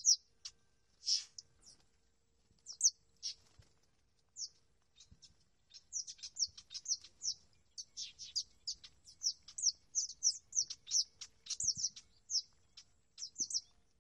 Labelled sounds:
Black-headed Weaver (Ploceus melanocephalus)